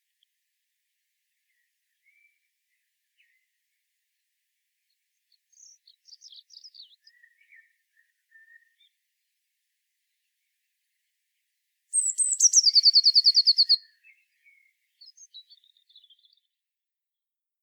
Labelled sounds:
Eurasian Blue Tit (Cyanistes caeruleus)
- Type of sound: song